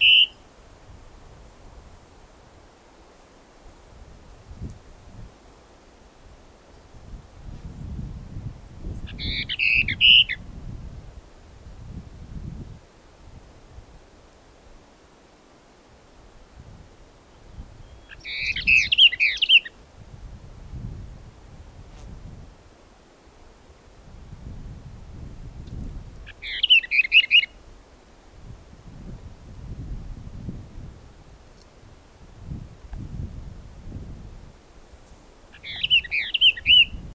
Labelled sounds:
Western Orphean Warbler (Curruca hortensis)
- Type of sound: song